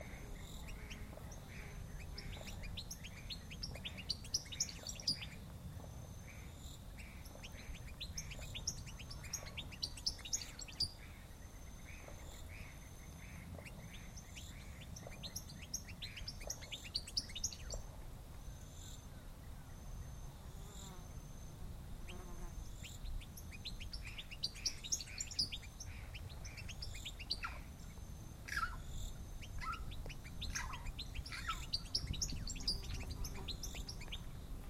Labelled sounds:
Scrub Euphonia (Euphonia affinis)
- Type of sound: song
- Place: Parque Nacional Volcan Masaya, Masaya, Nicaragua
- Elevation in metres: 330
- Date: 2010-09-16